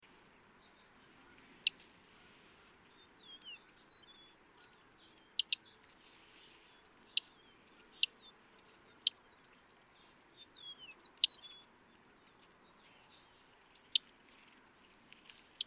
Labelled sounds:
LeConte's Sparrow (Ammospiza leconteii)
- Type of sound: call
- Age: adult
- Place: Prairie Green, Kane County, Illinois, United States
- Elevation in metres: 220
- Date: 2020-10-19 07:42
- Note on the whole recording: Same individual as XC595757 (recorded three days earlier, identified by unique call)